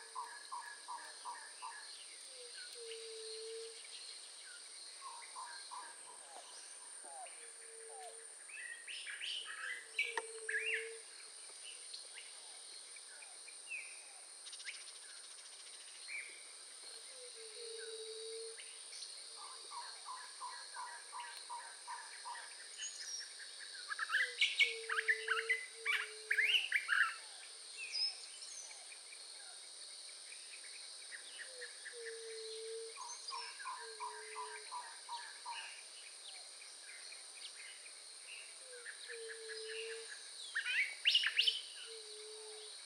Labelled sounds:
Yellow-billed Cuckoo (Coccyzus americanus)
- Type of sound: song